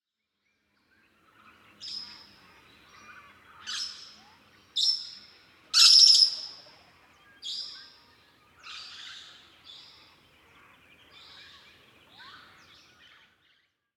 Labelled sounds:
Musk Lorikeet (Glossopsitta concinna)
- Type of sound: flight call
- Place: Kings Plains National Park, New South Wales, Australia
- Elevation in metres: 900
- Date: 2018-09-11 08:30